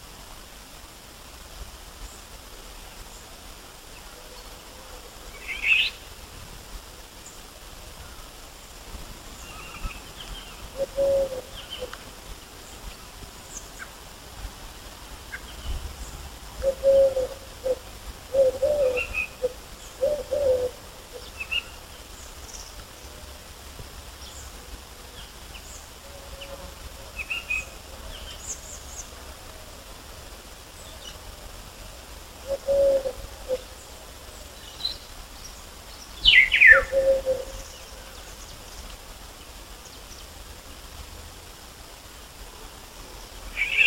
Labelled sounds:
Eurasian Golden Oriole (Oriolus oriolus)